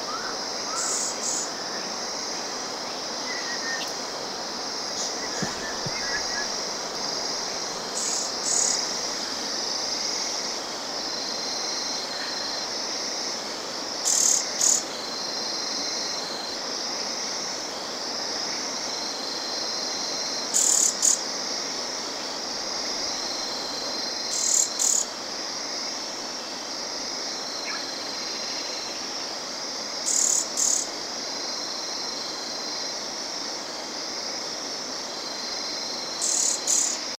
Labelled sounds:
Small Niltava (Niltava macgrigoriae)
- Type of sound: call